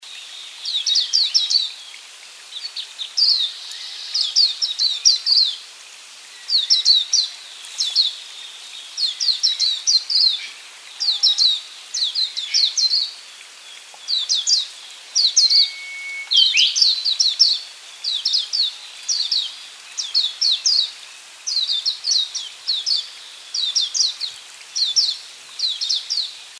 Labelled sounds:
Chestnut-flanked White-eye (Zosterops erythropleurus)
- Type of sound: song
- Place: Wawu Shan (entrance road), Sichuan, China
- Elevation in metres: 1850
- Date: 2006-05-01 17:30